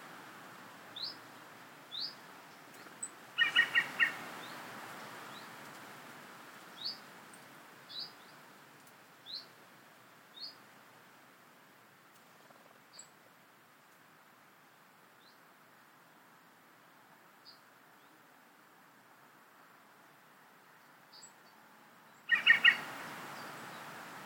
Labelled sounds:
Yellowhammer (Emberiza citrinella)